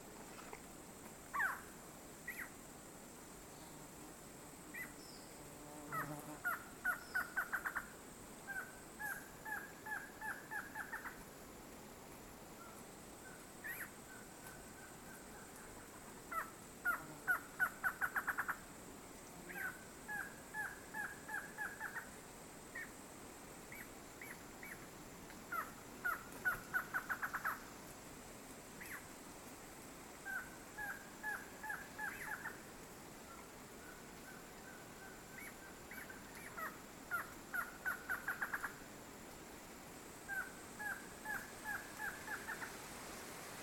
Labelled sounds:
Northern Slaty Antshrike (Thamnophilus punctatus)
- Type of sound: song
- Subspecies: punctatus
- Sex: female, male
- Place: Zuid, near Berlijn, Para, Suriname
- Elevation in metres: 18
- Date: 2012-12-06 10:48
- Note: Distance to mic. 4m